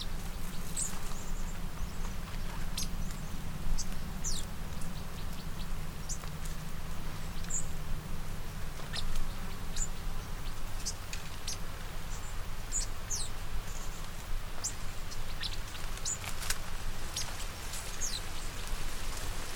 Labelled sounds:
White-crowned Sparrow (Zonotrichia leucophrys)
- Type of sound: call